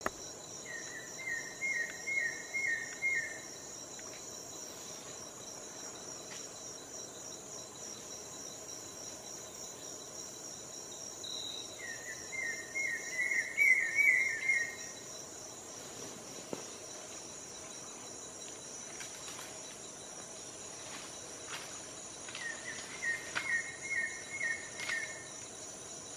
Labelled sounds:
White-shouldered Antbird (Percnostola melanoceps)
- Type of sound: song
- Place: Orito, Putumayo, Colombia
- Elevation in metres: 500
- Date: 2016-03-25 08:30